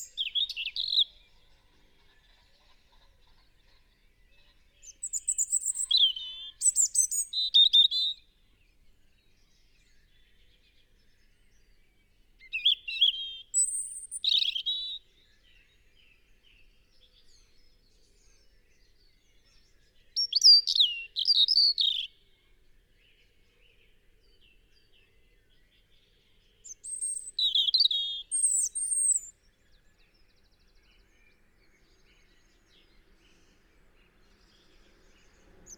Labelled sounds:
European Robin (Erithacus rubecula)
- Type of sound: song